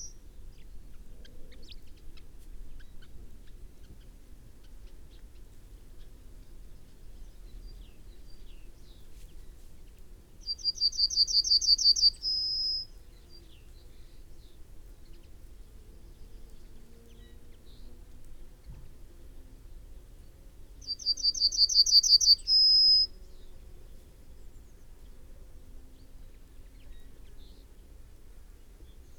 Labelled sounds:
Yellowhammer (Emberiza citrinella)
- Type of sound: song